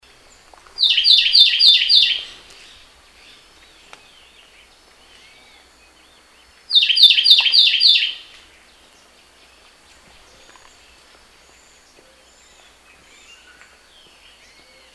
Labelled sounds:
Carolina Wren (Thryothorus ludovicianus)
- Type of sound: song
- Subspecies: albinucha
- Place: Guatemala Tikal National Park, old airstrip, Peten, Guatemala
- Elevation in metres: 240
- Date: 2013-03-11 07:30